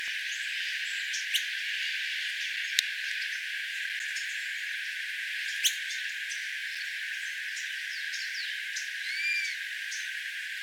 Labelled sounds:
Dusky-capped Flycatcher (Myiarchus tuberculifer)
- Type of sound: call
- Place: Paramount, Los Angeles County, California, United States
- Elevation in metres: 20
- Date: 2014-03-27 11:30
- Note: 2 "huit" calls and sad "peeur". Low road noises filtered out. Continuing vagrant in Ralph Dills Park, Paramount, CA. Bird mostly stayed fairly high in the alders, sometimes flitting lower. While no playback was used I did try to imitate the bird's sad call with a whistle and, surprisingly, may have gotten a response